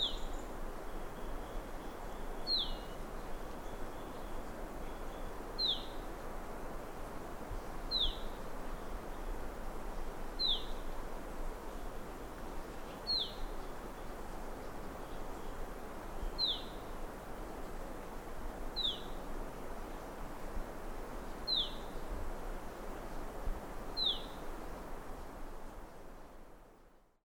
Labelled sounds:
Golden-faced Tyrannulet (Zimmerius chrysops)
- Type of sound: call